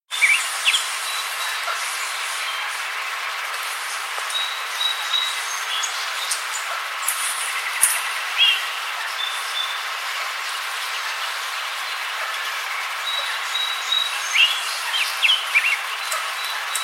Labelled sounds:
Black-headed Grosbeak (Pheucticus melanocephalus)
- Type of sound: song
- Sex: male
- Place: Bill Williams River National Wildlife Refuge, Mohave/La Paz Counties, Arizona, United States
- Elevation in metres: 170
- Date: 2015-07-07 07:00
- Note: Two bouts of song. Amplification, low and high-pass filters used in Audacity